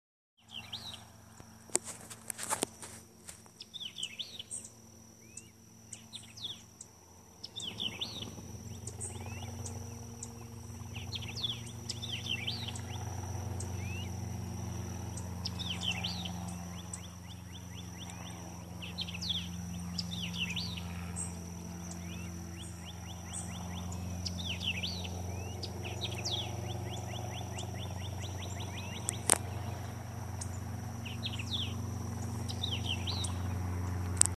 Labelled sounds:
White-eyed Vireo (Vireo griseus)
- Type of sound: call, song
- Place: Lucky Hammock near the entrance to the Everglades National Park in Homestead, Fl, United States
- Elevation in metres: -20
- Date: 2016-03-27 07:30
- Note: Hello, I am trying to get better at recognizing bird songs and calls. I have attached two recordings from a couple miles away from the Everglades National Park. It was around 7:30am. The birds were on the other side of a fence within 40 to 50 feet from a water canal. There were mixed thickets with small leafy trees and shrubs and bushes